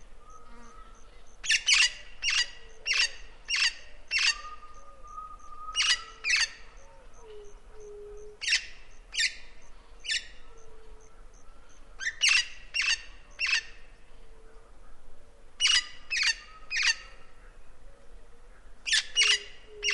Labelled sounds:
Scaly-headed Parrot (Pionus maximiliani)
- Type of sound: call